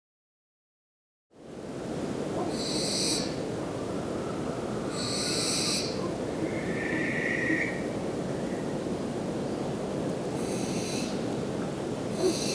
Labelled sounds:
Western Barn Owl (Tyto alba)